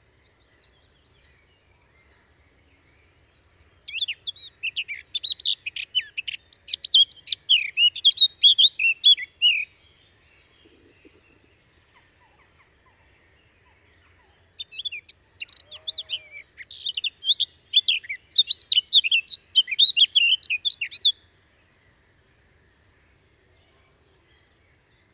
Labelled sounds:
Eurasian Blackcap (Sylvia atricapilla)
- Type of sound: song